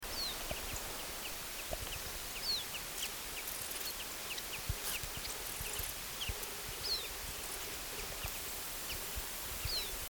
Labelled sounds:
Eurasian Siskin (Spinus spinus)
- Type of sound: call
- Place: 1e Kroon's Polder, Vlieland, Netherlands
- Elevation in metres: 2
- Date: 2009-09-20